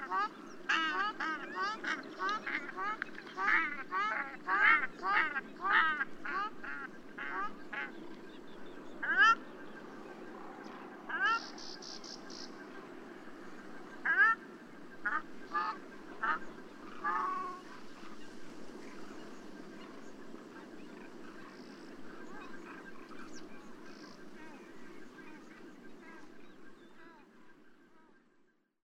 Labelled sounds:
Ruddy Shelduck (Tadorna ferruginea)
- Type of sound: courtship display